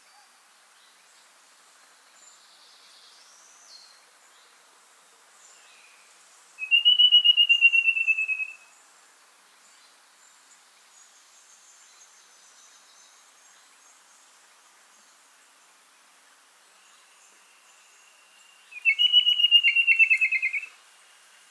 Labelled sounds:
Slaty-crowned Antpitta (Grallaricula nana)
- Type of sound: song